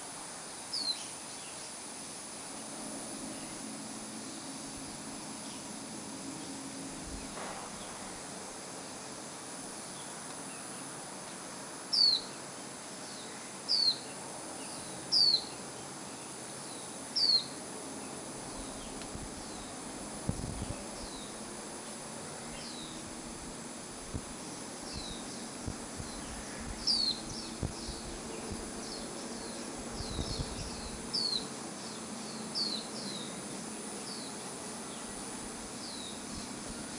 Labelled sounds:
Swinhoe's White-eye (Zosterops simplex)
- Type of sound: call
- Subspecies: simplex
- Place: Taiwan, Nantou County, Taiwan Province
- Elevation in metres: 650
- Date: 2019-07-24 09:21